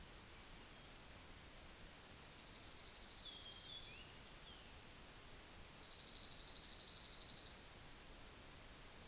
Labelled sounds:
Dark-eyed Junco (Junco hyemalis)
- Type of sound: song
- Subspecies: hyemalis
- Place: Division No. 18, Unorganized (near Pinehouse), Division No. 18, Saskatchewan, Canada
- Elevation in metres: 460
- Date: 2018-06-21 02:49
- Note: At Saskatchewan Breeding Bird Atlas point count location 13VEE38 - 109. Longer recording available from recordist